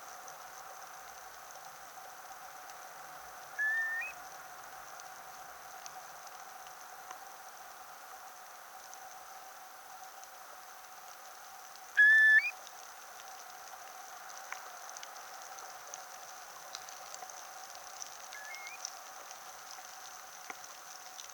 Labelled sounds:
Eurasian Curlew (Numenius arquata)
- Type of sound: call, flight call
- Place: Tacumshin Lake (East End), County Wexford, Ireland
- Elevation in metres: 0
- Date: 2023-12-30 00:30
- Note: Three calls